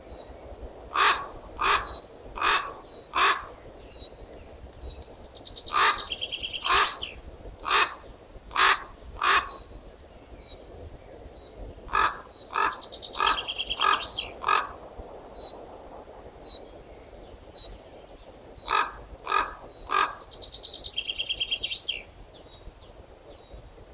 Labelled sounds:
Northern Raven (Corvus corax)
- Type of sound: call